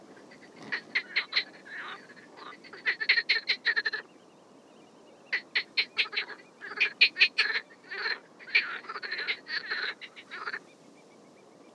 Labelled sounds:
Balkan frog (Pelophylax kurtmuelleri)
- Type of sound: advertisement call
- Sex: male
- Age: adult
- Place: Daviaud - Lim003, France
- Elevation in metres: 0
- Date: 2023-04-18 14:48